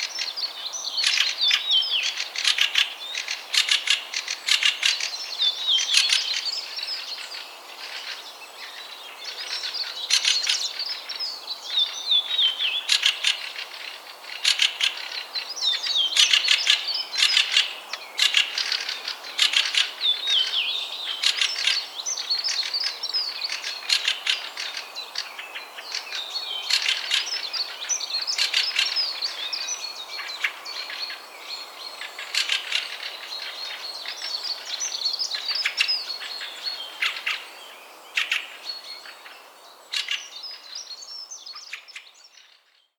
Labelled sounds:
Fieldfare (Turdus pilaris)
- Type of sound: call